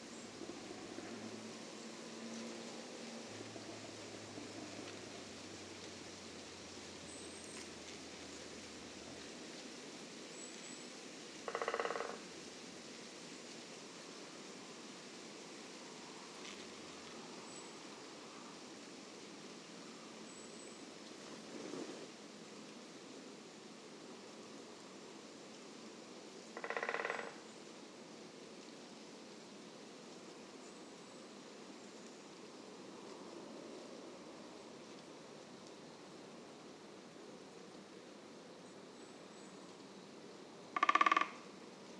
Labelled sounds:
Great Spotted Woodpecker (Dendrocopos major)
- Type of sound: drumming